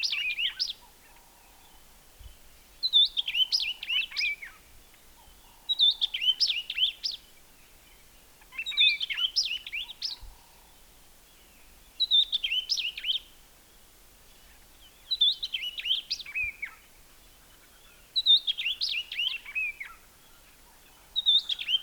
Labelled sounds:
White-browed Scrub Robin (Cercotrichas leucophrys)
- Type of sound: song